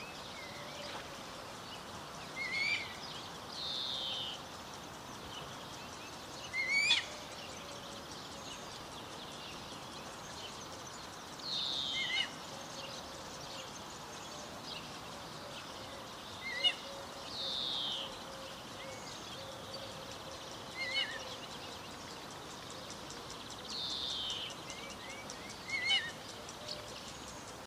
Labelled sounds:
Eurasian Coot (Fulica atra)
- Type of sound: call